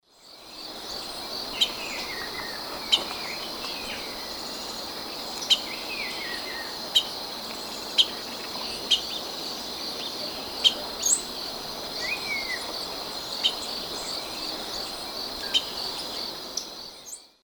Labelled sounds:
White-lined Tanager (Tachyphonus rufus)
- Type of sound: call
- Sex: female
- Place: Zamora-Chinchipe: S of Palanda, Ecuador
- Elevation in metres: 1200